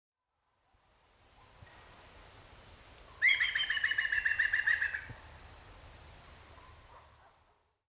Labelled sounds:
Iberian Green Woodpecker (Picus sharpei)
- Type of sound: call
- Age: adult
- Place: Baix Llobregat (near Sant Boi de Llobregat), Barcelona, Catalunya, Spain
- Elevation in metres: 70
- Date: 2021-01-03 08:30
- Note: Grabado en la parte alta de Riera Gasulla en Bosque Mediterráneo frondoso. No pude observar el ave pero estaba muy cerca. Grabadora Olympus Ls P4 sin parábola ni micrófono externo